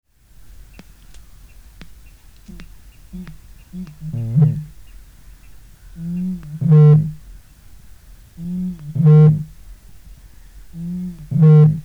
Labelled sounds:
Eurasian Bittern (Botaurus stellaris)
- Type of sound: song
- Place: Hornborgasjön, Västra Götaland, Sweden
- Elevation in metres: 120
- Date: 1969-05-24 00:00